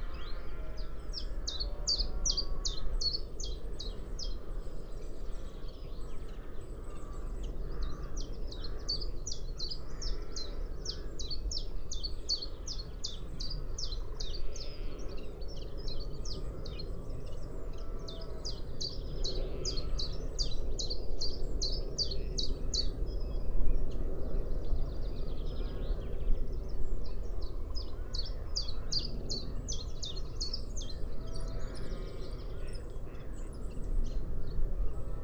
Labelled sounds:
Common Chiffchaff (Phylloscopus collybita)
- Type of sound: song
- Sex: male
- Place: Tacumshin Lake (East End), County Wexford, Ireland
- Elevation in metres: 0
- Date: 2023-03-04 08:30